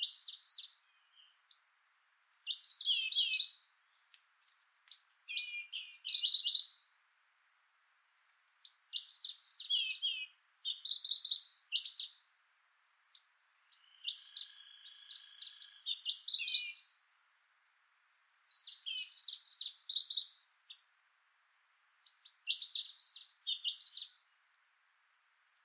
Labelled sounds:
Orange-bellied Euphonia (Euphonia xanthogaster)
- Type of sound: song